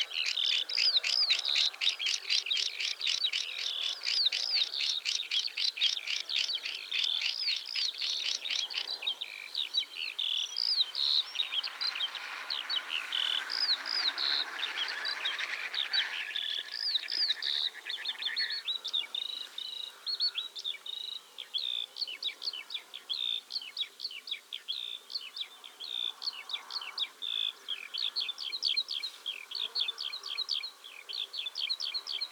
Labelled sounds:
Swinhoe's Snipe (Gallinago megala)
- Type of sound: song